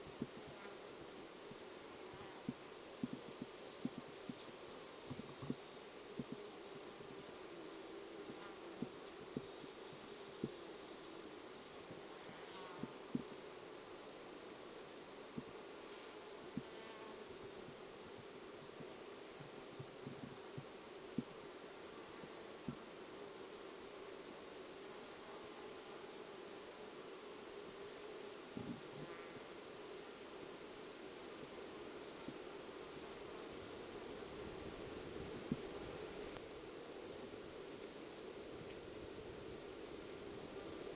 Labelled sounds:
Rock Bunting (Emberiza cia)
- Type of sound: alarm call, call
- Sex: male
- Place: Villard-de-Lans, Isère, Auvergne-Rhône-Alpes, France
- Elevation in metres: 1300
- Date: 2018-08-02 14:00
- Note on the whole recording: 2 individuals. 1 male seen makes the first call on the sound, then joins the second indiv (second type of call on the sound increasing in volume, sounds like begging) not seen